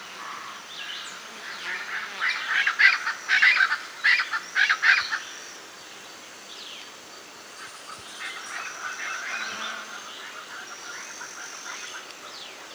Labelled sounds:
East Brazilian Chachalaca (Ortalis araucuan)
- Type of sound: duet
- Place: Rio Piauí, Pontes, Feliz Deserto, Alagoas, Brazil
- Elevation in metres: 20
- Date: 2024-01-20 5:35
- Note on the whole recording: DCB 881-11